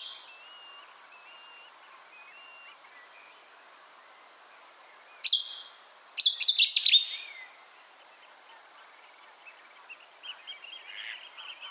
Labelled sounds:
Cetti's Warbler (Cettia cetti)
- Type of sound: song